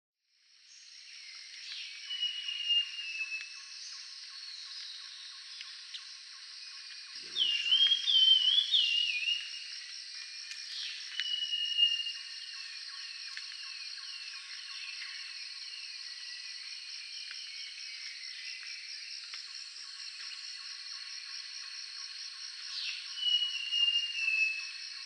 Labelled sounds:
Grey-headed Babbler (Stachyris poliocephala)
- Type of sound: song
- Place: Deremakot forest reserve, Sabah, Borneo, Malaysia
- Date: 2017-02-09 07:00